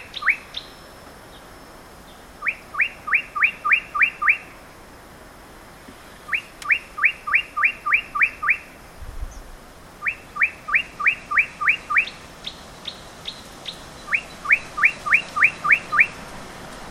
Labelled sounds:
Olive Bushshrike (Chlorophoneus olivaceus)
- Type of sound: call